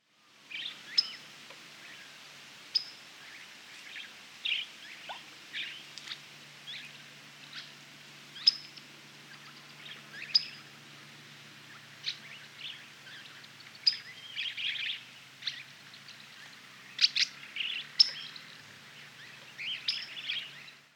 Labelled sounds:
Black-fronted Dotterel (Elseyornis melanops)
- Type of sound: call
- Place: Longreach, Queensland, Australia
- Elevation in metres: 190
- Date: 2014-03-27 16:00